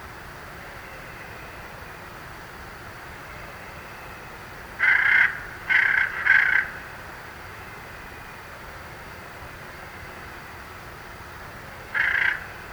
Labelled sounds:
Hyacinth Macaw (Anodorhynchus hyacinthinus)
- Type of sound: call